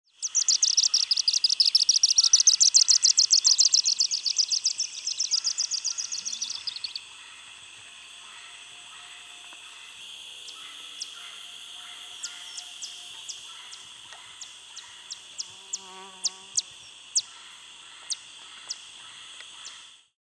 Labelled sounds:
Chapman's Swift (Chaetura chapmani)
- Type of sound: call
- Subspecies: chapmani
- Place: Mozeskreek area, W Suriname, Suriname
- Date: 2014-03-13 17:00